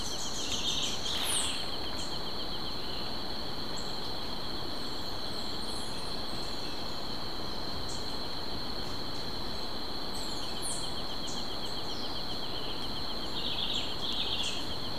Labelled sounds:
Rufous-naped Greenlet (Pachysylvia semibrunnea)
- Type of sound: song
- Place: San Vicente de Chucurí, Santander, Colombia
- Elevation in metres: 1800
- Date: 2017-12-20 07:18
- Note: habitat is cloudforest song at sec 00:01 and 00:13